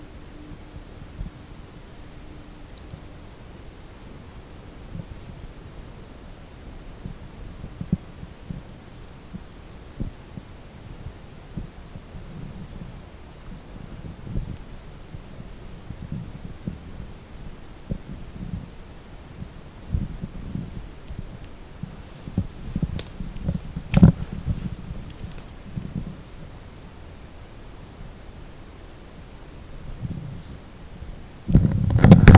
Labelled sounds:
Blackpoll Warbler (Setophaga striata)
- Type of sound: song
- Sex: male
- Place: Seal Island, Yarmouth County, Nova Scotia, Canada
- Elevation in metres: 10
- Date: 2016-06-05 11:06
- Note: Recorded on Seal Island. Unbanded male #26 Zoom H2n